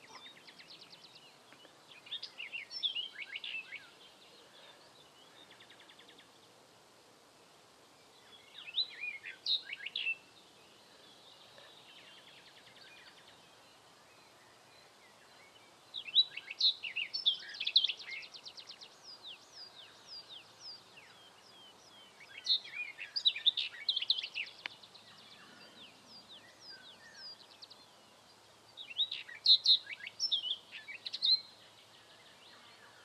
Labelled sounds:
Barred Warbler (Curruca nisoria)
- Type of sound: song